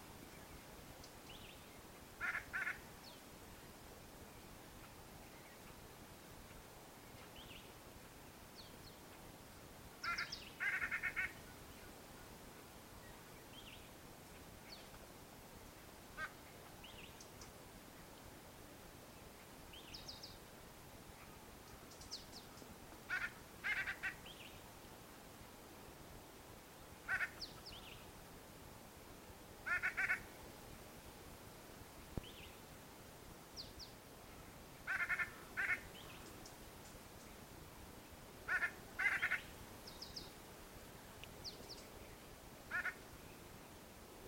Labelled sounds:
Yellow-bellied Greenbul (Chlorocichla flaviventris)
- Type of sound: call